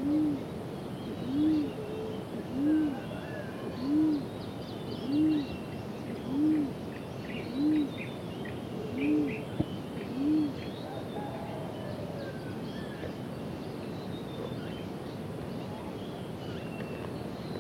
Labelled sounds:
Band-tailed Pigeon (Patagioenas fasciata)
- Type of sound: song